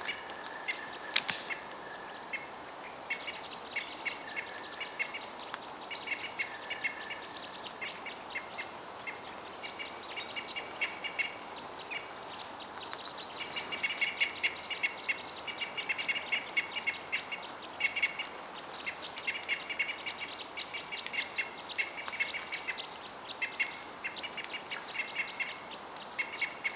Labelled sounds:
Red Crossbill (Loxia curvirostra)